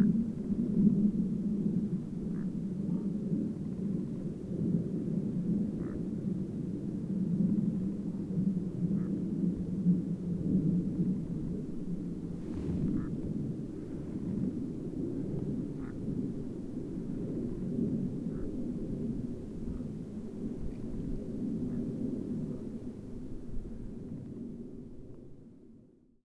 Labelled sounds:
Northern Raven (Corvus corax)
- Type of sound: flight call